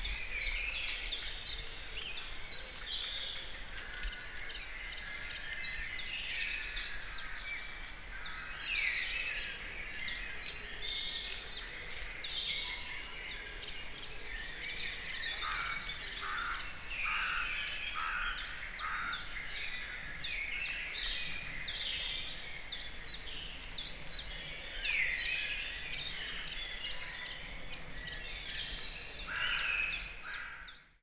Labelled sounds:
Eurasian Treecreeper (Certhia familiaris)